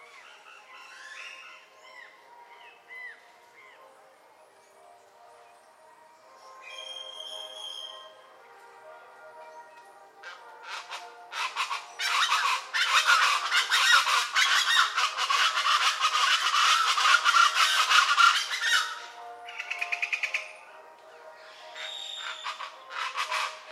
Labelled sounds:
Plain Chachalaca (Ortalis vetula)
- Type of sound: song